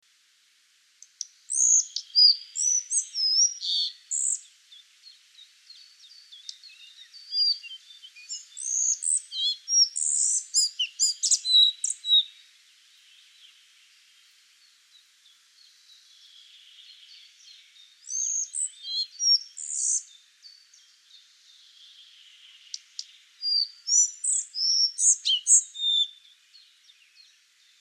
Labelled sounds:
Collared Flycatcher (Ficedula albicollis)
- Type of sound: song
- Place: Gmina Białowieża (near Teremiski), hajnowski, podlaskie, Poland
- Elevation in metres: 150
- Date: 2015-05-21 16:00